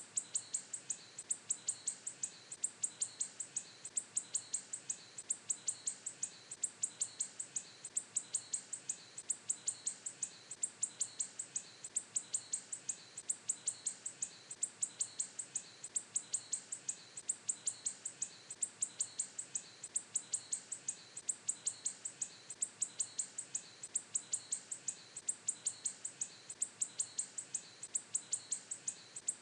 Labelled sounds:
Wood Warbler (Phylloscopus sibilatrix)
- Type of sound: song